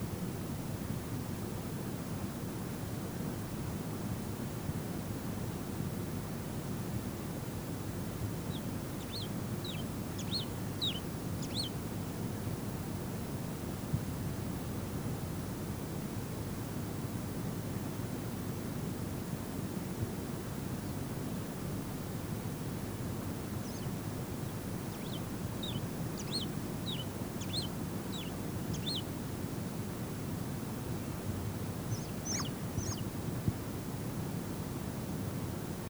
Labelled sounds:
Peruvian Sierra Finch (Phrygilus punensis)
- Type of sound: song